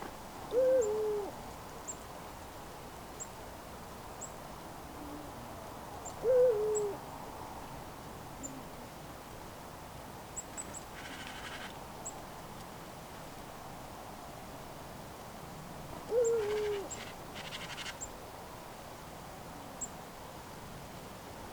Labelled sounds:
Eurasian Eagle-Owl (Bubo bubo)